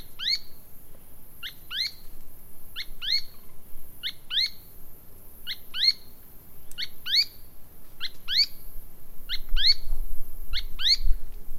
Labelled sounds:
Azara's Spinetail (Synallaxis azarae)
- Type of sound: song